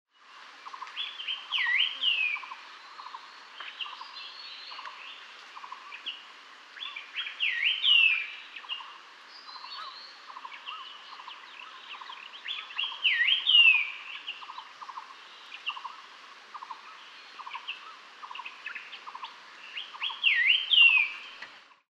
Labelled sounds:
Rufous-backed Sibia (Leioptila annectens)